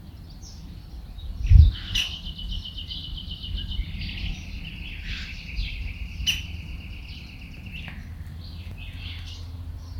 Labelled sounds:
Syrian Woodpecker (Dendrocopos syriacus)
- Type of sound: call
- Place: Kupina, Općina Oprisavci, Brodsko-posavska županija, Croatia
- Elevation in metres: 80
- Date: 2022-05-02 09:00